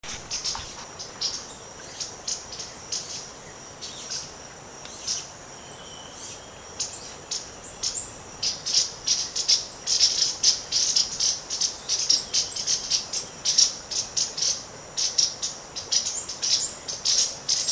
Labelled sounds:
Dusky-faced Tanager (Mitrospingus cassinii)
- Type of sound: call
- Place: San Francisco, Antioquia (Reserva Río Claro), Colombia
- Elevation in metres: 400
- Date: 2012-09-08 08:40